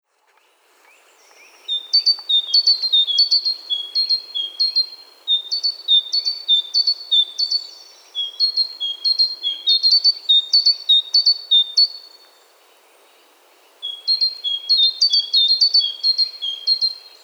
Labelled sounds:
Great Tit (Parus major)
- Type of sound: song
- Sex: male
- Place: Naturpark Stromberg-Heuchelberg, Baden-Württemberg, Germany
- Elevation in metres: 340
- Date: 2015-02-22
- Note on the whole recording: Two birds singing, one slightly higher pitched. Only one of the Tits (male) seen. Noon in mixed forest